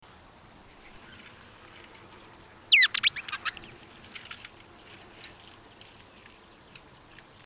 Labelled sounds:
Cochabamba Mountain Finch (Poospiza garleppi)
- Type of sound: call, song
- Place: Middle Cerro Tunari, Cochabamba dept., Bolivia
- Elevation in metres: 3400
- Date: 2013-08-21 07:00